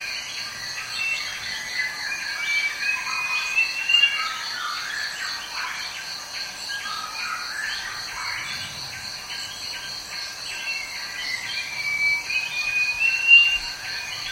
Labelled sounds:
Sooty-capped Babbler (Malacopteron affine)
- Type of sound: song
- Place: Taman Negara, Pahang, Malaysia
- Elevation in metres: 100
- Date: 2014-07-30 07:30